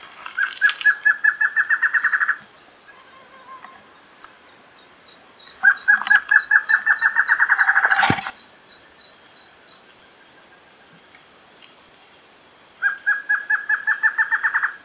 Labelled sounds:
Sooretama Slaty Antshrike (Thamnophilus ambiguus)
- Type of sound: song
- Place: Aracruz, Espirito Santo, Brazil
- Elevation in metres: 60
- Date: 2019-09-17 8:51